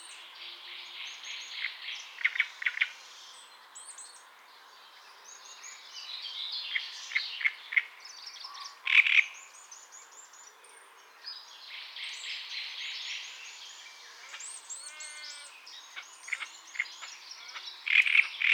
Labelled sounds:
Great Reed Warbler (Acrocephalus arundinaceus)